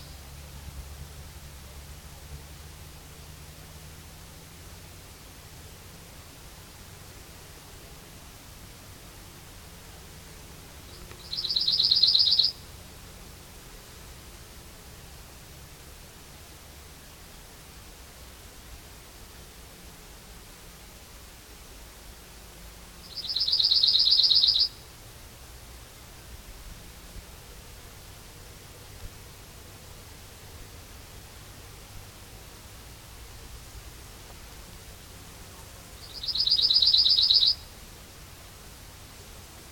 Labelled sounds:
Cirl Bunting (Emberiza cirlus)
- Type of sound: song